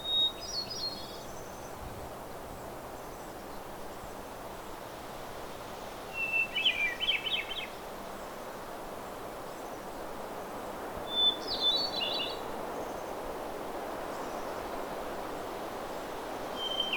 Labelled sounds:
Hermit Thrush (Catharus guttatus)
- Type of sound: song